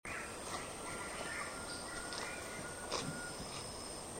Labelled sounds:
Dwarf Koel (Microdynamis parva)
- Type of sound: call
- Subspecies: grisescens
- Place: Nimbokrang, Jayapura, Papua, Indonesia
- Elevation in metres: 50
- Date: 2015-06-09 10:00